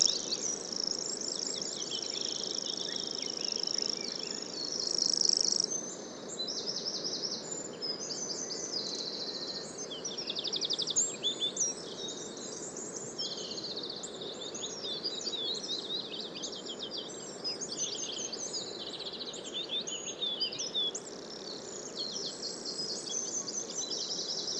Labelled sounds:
Common Grasshopper Warbler (Locustella naevia)
- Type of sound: song
- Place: Ballyvoge, Cork, County Cork, Ireland
- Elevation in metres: 50
- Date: 2022-04-15 06:30